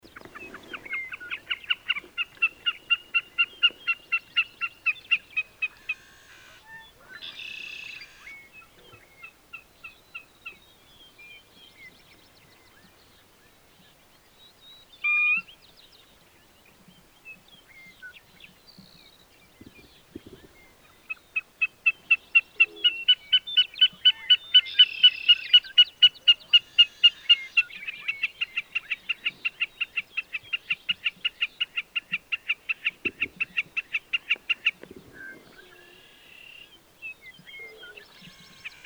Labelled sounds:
Wilson's Snipe (Gallinago delicata)
- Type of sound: song
- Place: Grasslands National Park of Canada (near Val Marie), Division No. 4, Saskatchewan, Canada
- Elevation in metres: 800
- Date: 2014-06-06 21:11
- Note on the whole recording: no winnowing; to me, like a song in function, but sounds like a "call"